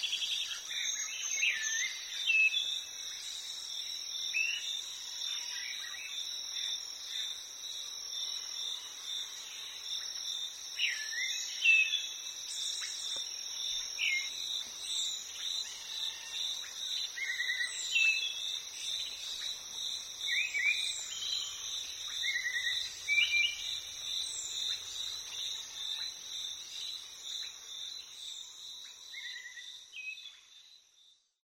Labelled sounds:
White-throated Thrush (Turdus assimilis)
- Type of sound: song